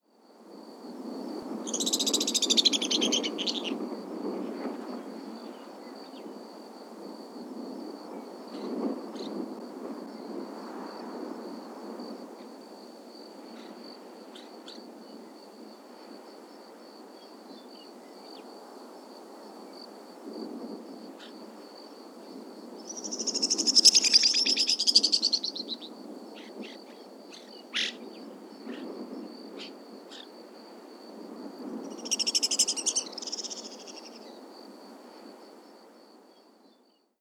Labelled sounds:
White-throated Swift (Aeronautes saxatalis)
- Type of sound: call
- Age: adult
- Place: Carrizo Plain National Monument, Santa Margarita, San Luis Obispo County, California, United States
- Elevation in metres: 700
- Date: 2020-05-03 8:06
- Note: Flying above rock formation. (Sennheiser ME62 omni mic, 24 inch Roché parabola, Marantz PMD 661)